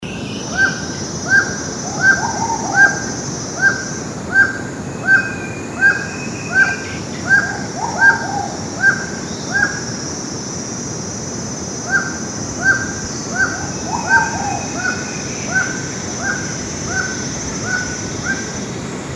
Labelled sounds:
Chestnut-tipped Toucanet (Aulacorhynchus derbianus)
- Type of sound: song
- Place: Morona-Santiago: e-slope Cord. de Cutucú: Uuntsuants, Ecuador
- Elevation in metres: 1000
- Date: 2002-01-28 12:00